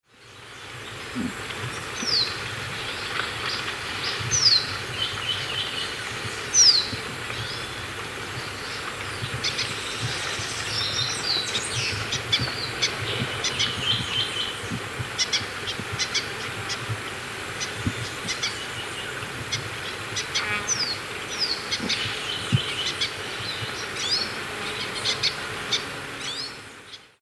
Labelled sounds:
Yellow-bellied Siskin (Spinus xanthogastrus)
- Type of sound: call, various call types
- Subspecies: xanthogastrus
- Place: Esmeraldas: Reserva Jatun Sacha de Bilsa, Ecuador
- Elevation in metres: 400
- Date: 1997-02-11 14:50